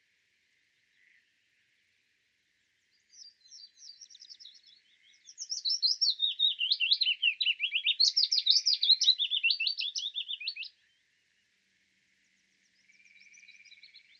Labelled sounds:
Willow Warbler (Phylloscopus trochilus)
- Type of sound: song